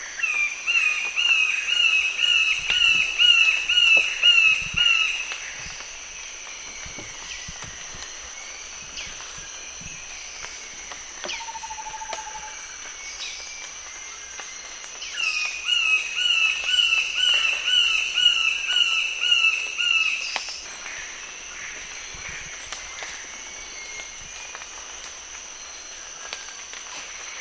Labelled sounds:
Checker-throated Woodpecker (Chrysophlegma mentale)
- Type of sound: song